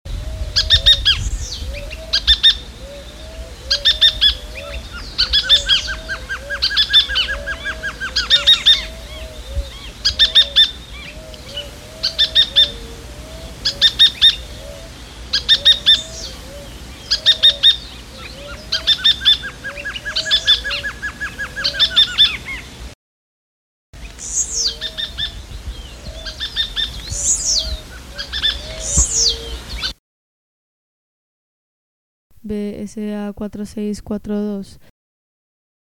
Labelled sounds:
White-whiskered Spinetail (Synallaxis candei)
- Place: Sin descripcion del lugar de colecta-Córdoba, Colombia
- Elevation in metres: 120
- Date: 1996-08-16